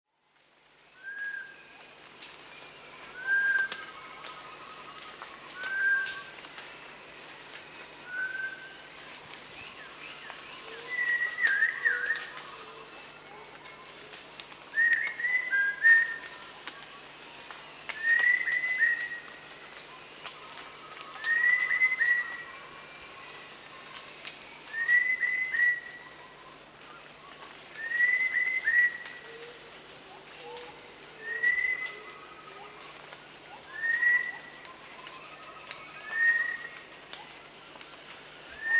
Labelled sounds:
Rufous-tailed Shama (Copsychus pyrropygus)
- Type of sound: song
- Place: Danum Valley, Sabah, Borneo, Malaysia
- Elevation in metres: 240